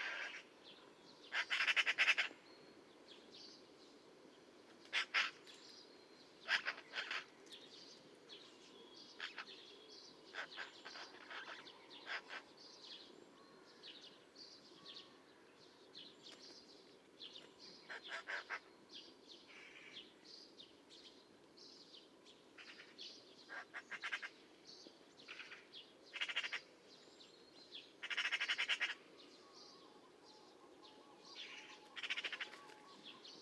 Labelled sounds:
Eurasian Magpie (Pica pica)
- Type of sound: call